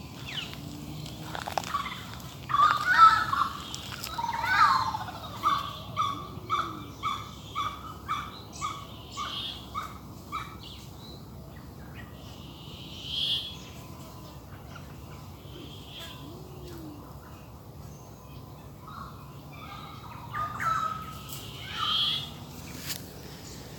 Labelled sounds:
Orange-footed Scrubfowl (Megapodius reinwardt)
- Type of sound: call, duet
- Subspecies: tumulus
- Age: adult
- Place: Moth Block (Casuarina Coastal Reserve Land Care Group) (near Tiwi), Darwin Municipality, Northern Territory, Australia
- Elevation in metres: 10
- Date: 2021-08-13 07:37